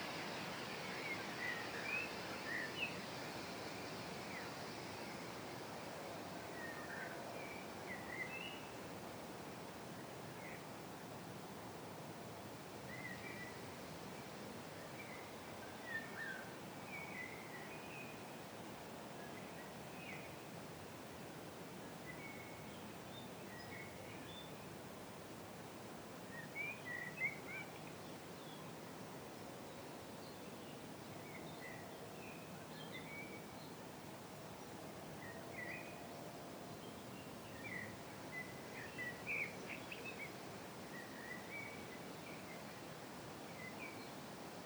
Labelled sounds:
Common Blackbird (Turdus merula)
- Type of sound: song